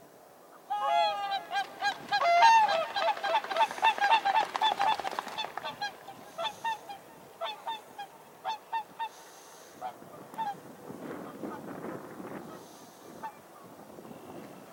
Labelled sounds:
Whooper Swan (Cygnus cygnus)